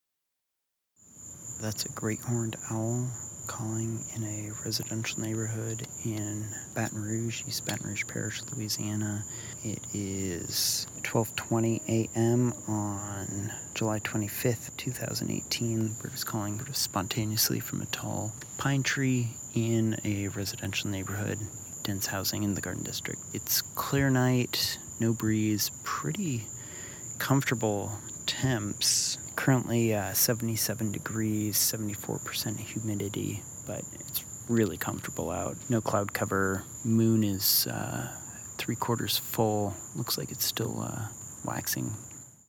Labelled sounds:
Great Horned Owl (Bubo virginianus)
- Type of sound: song